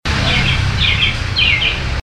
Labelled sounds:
Black-billed Thrush (Turdus ignobilis)
- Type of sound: song
- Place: Entre Rios, Florencia-Caquetá, Colombia
- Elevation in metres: 330
- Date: 2010-01-26 12:53